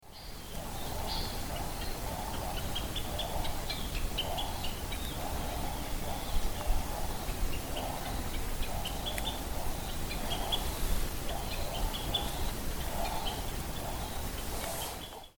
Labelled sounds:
Tacazze Sunbird (Nectarinia tacazze)
- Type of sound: call
- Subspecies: tacazze
- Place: Menagesha National Forest, Ethiopia
- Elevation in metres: 2600
- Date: 2010-12-18 9:45
- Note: Call while feeding